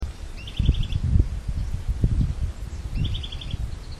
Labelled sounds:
Bran-colored Flycatcher (Myiophobus fasciatus)
- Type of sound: call
- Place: Banhado do Maçarico, Rio Grande, Rio Grande do Sul, Brazil
- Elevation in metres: 11
- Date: 2011-10-23 15:00
- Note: After playback; in tiny forest patch in dune next to wetland